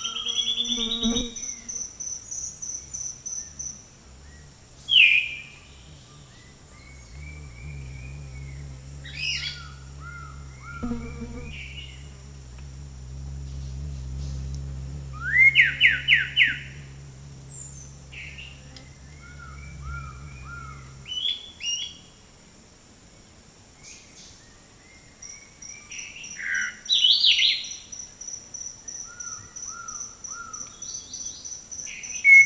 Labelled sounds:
Lawrence's Thrush (Turdus lawrencii)
- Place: PNN Chiribiquete, cunaré- Amú, Colombia
- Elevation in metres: 350
- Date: 2001-01-02